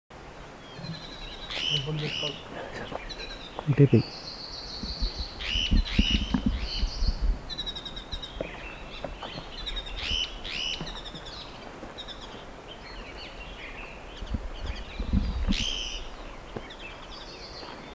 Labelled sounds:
Slaty-headed Parakeet (Psittacula himalayana)
- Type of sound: flight call
- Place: Kheri Mansingh, Dehradun, Uttarakhand, India
- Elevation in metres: 800
- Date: 2019-04-15 09:00